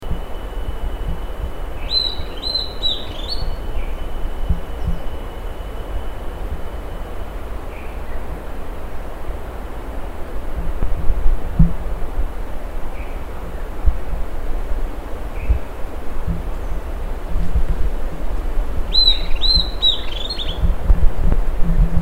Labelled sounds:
Southern Antpipit (Corythopis delalandi)
- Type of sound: song
- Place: Itararé, São Paulo, Brazil
- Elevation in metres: 750
- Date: 2011-08-31 07:00
- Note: FNJV 29566 - Casa da Floresta